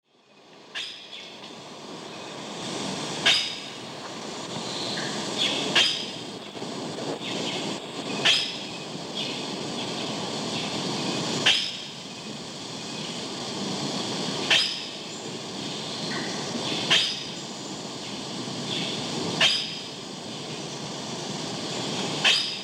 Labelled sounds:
Palawan Peacock-Pheasant (Polyplectron napoleonis)
- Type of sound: call
- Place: Palawan, Philippines